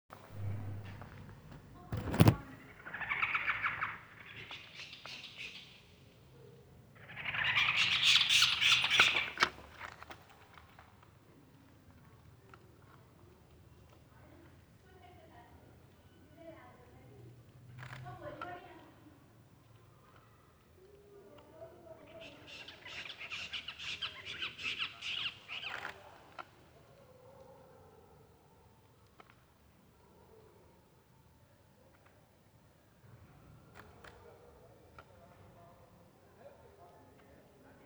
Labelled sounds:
Spotted Owlet (Athene brama)
- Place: Budhanilakantha (near Budhanilkantha), Kathmandu, Bagmati Province, Nepal
- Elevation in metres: 1400
- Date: 2022-12-13 19:00
- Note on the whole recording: Heard from my window...went outside to check and saw one of the individuals on a window